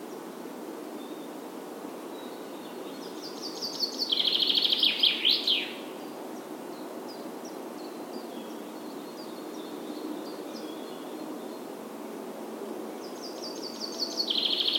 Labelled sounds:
Common Chaffinch (Fringilla coelebs)
- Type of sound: song